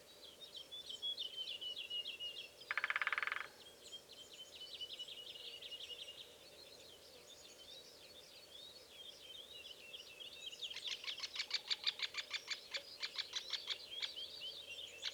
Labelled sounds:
Great Spotted Woodpecker (Dendrocopos major)